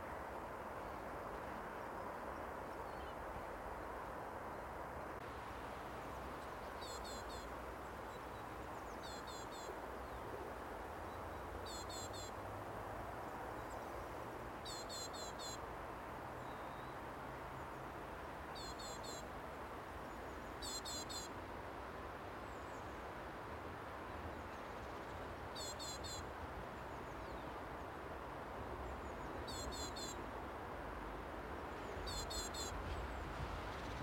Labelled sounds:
Great Tit (Parus major)